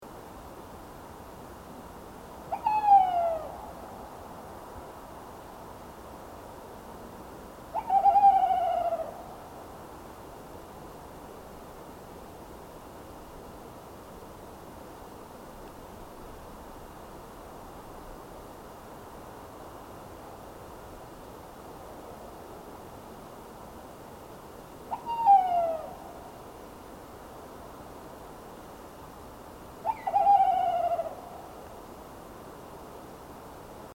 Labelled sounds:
Tawny Owl (Strix aluco)
- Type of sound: song
- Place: Enschede, Enschede, Overijssel, Netherlands
- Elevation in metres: 30
- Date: 2014-01-30 18:30